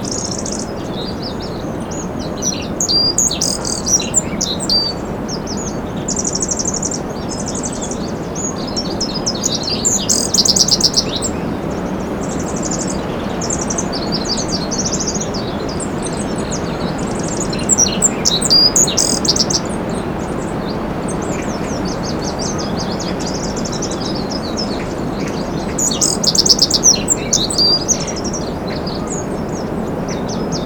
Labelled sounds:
Black-faced Bunting (Emberiza spodocephala)
- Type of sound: song